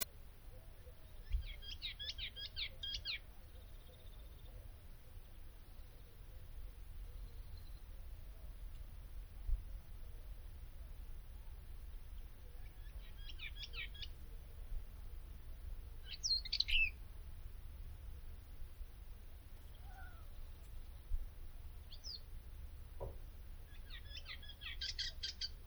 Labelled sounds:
Sardinian Warbler (Curruca melanocephala)
- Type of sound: call, song
- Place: Narbolia, Provincia di Oristano, Sardegna, Italy
- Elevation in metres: 10
- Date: 2016-06-25 10:20